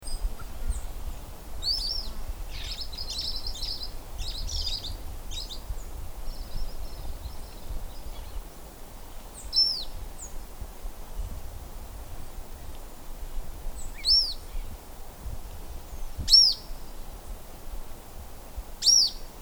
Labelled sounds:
Social Flycatcher (Myiozetetes similis)
- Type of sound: song
- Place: Cedro - Santa Cruz Cabrália, Bahia, Brazil
- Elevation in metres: 170
- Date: 2012-05-11 06:30